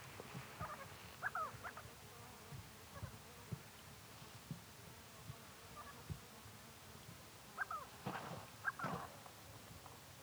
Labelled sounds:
Spotted Sandgrouse (Pterocles senegallus)
- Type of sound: flight call
- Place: Tissint, Tata Province, Souss-Massa, Morocco
- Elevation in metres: 550
- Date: 2024-03-05 10:30
- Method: in the hand